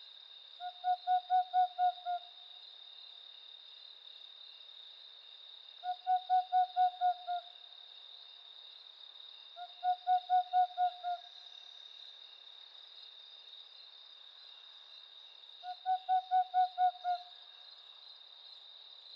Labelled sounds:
Whiskered Screech Owl (Megascops trichopsis)
- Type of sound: song